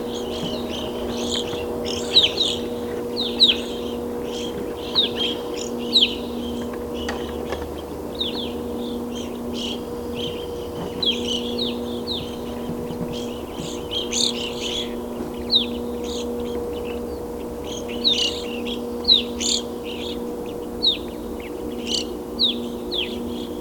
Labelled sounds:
Evening Grosbeak (Hesperiphona vespertina)
- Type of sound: call, flight call
- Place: Morgan Road, near Hixon, Cariboo, British Columbia, Canada
- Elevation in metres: 700
- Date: 2019-03-30 08:45
- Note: Flock of about 35 evening grosbeaks recorded in an area where the birds were eating grit along a road. Equipment: Sony PCM-M10, Sennheiser ME62, and a Telinga 22 inch parabola hand-held